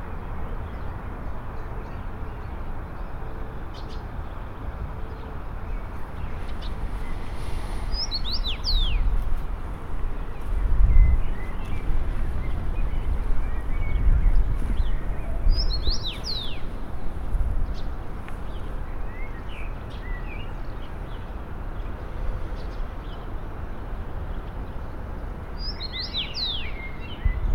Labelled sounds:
Common Rosefinch (Carpodacus erythrinus)
- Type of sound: song